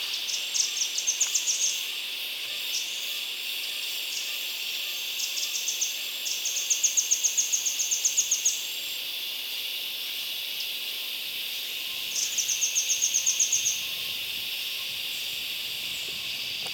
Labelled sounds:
Velvet-fronted Nuthatch (Sitta frontalis)
- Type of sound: call
- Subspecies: frontalis
- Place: 老虎跳自然保护区-弄长线(Laofutiao Natural Reserve), Baise, Guangxi, China
- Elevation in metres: 1100
- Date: 2022-07-31 08:00